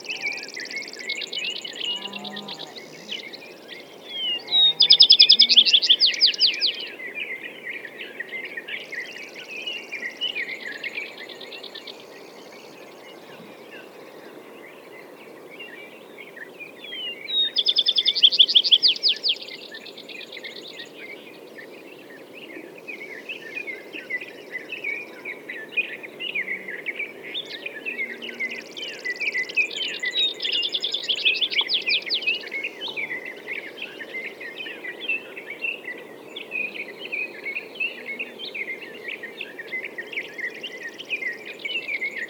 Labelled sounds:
Vesper Sparrow (Pooecetes gramineus)
- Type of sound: song